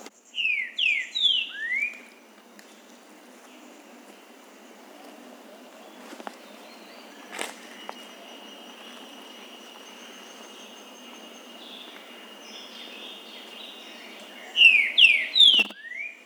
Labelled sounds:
Green-winged Saltator (Saltator similis)
- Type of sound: song